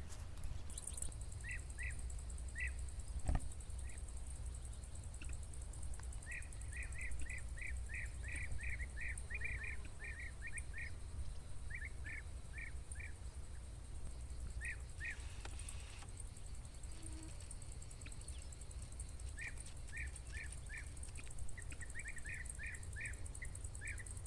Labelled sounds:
European Bee-eater (Merops apiaster)
- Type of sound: call